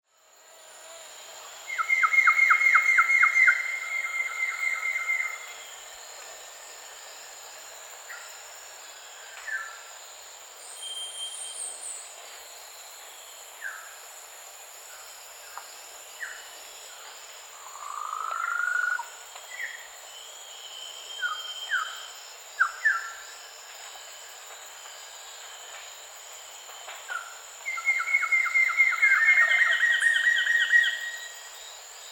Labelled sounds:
Scarlet-rumped Cacique (Cacicus microrhynchus)
- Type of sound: song
- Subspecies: pacificus
- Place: Esmeraldas: Awacachi Biological Corridor, Río Bogotá area, Ecuador
- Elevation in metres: 100